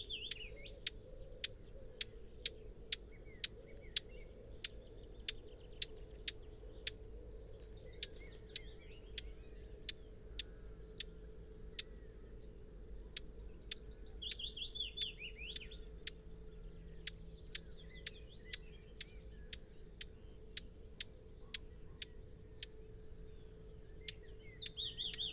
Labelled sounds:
Lesser Whitethroat (Curruca curruca)
- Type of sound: call